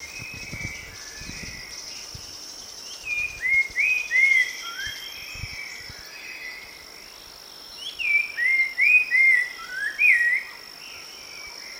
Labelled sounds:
Red-faced Liocichla (Liocichla phoenicea)
- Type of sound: song
- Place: Bhutan ?, Bhutan
- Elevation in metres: 2200